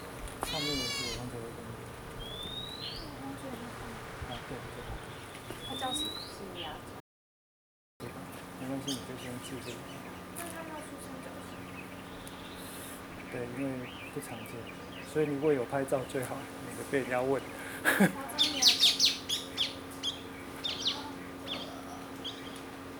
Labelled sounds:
Black Bulbul (Hypsipetes leucocephalus)
- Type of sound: call, flight call
- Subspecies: leucocephalus
- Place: 金門烈嶼, Taiwan
- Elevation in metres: 20
- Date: 2020-05-29 15:08
- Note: The typical "meow" call and a short series of flight call of the leucocephalus subspecies